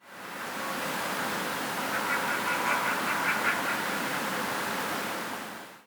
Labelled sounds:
Common Shelduck (Tadorna tadorna)
- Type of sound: nocturnal flight call
- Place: Tarnos, Landes, Nouvelle-Aquitaine, France
- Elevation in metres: 40
- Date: 2019-11-10 23:30
- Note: like here : XC526929 Filters used : high pass filter : 1000 kHz - 12 dB, amplify : 15dB, fade in, fade out